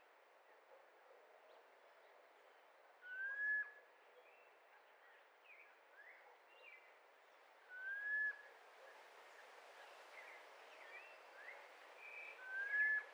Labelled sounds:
Lesser Ground Cuckoo (Morococcyx erythropygus)
- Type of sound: call